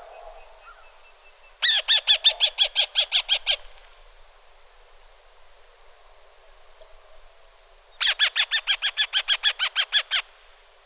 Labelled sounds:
Northern Harrier (Circus hudsonius)
- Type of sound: call